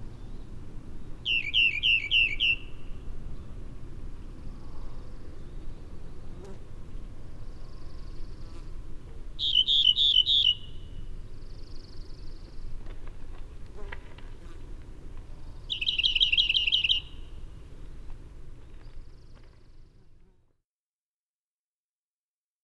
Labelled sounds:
Rock Wren (Salpinctes obsoletus)
- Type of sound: song